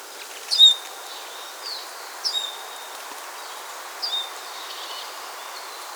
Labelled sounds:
Eurasian Siskin (Spinus spinus)
- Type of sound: flight call, monotonous flight call
- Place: Gmina Hańsk (near Wojciechów), włodawski, lubelskie, Poland
- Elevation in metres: 160
- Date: 2019-03-20 09:00